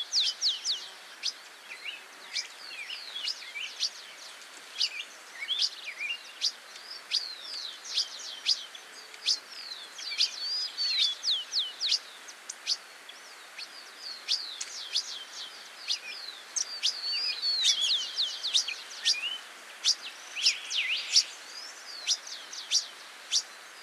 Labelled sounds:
Grey-crested Finch (Lophospingus griseocristatus)